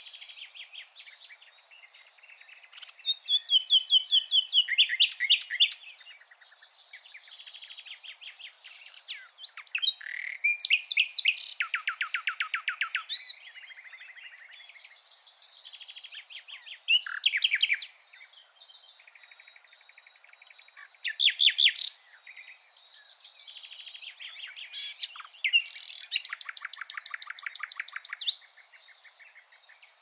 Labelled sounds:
Common Nightingale (Luscinia megarhynchos)
- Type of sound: song